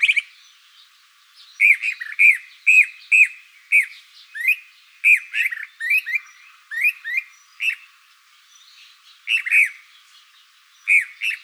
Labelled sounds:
Brown-crested Flycatcher (Myiarchus tyrannulus)
- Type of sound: call